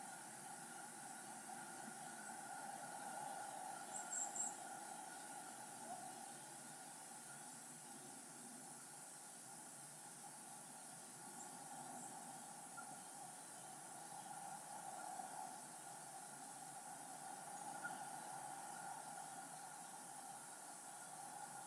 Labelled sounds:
Goldcrest (Regulus regulus)
- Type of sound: call